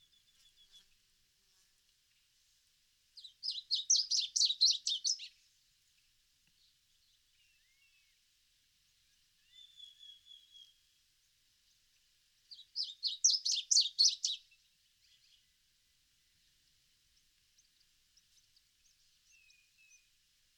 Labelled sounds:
Varied Bunting (Passerina versicolor)
- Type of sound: song